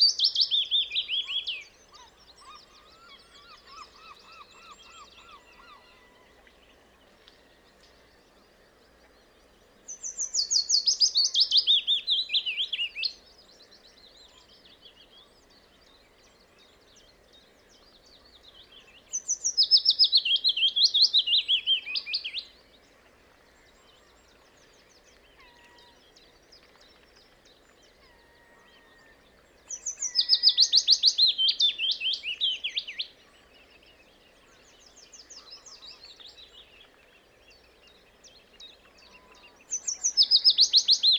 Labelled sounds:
Willow Warbler (Phylloscopus trochilus)
- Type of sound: song